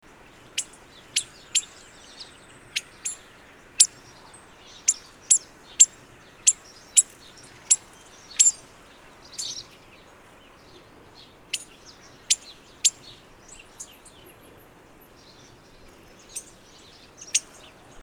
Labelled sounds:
Rusty-browed Warbling Finch (Microspingus erythrophrys)
- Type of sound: call
- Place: Old Cochabamba Highway, Cochabamba, Bolivia
- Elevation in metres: 3400
- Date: 2013-08-18 13:00
- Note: natural vocalization; calls from one of a flock of 15 or so of this species, moving through a small area of scrub adjacent to agricultural plots and non-native trees. Only an approximate location since I forgot to take a GPS reading here